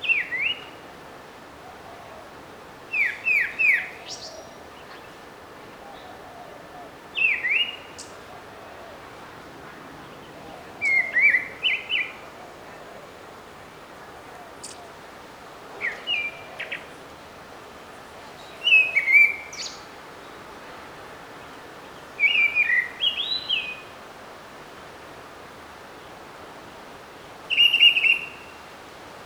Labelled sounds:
Black-breasted Thrush (Turdus dissimilis)